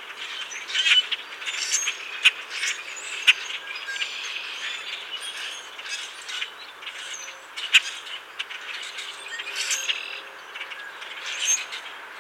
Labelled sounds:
Common Grackle (Quiscalus quiscula)